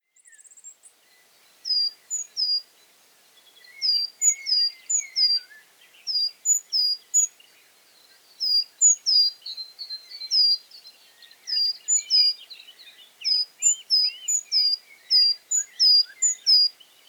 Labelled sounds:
Coal Tit (Periparus ater)
- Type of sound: call
- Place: Sobrarbe (near Puértolas), Huesca, Aragón, Spain
- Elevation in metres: 1400
- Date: 2021-05-20 06:30
- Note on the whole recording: High-pass 1500hz Noise-reduction -10db Normalized -6db